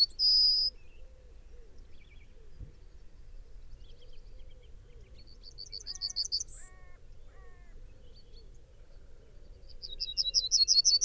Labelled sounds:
Yellowhammer (Emberiza citrinella)
- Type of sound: song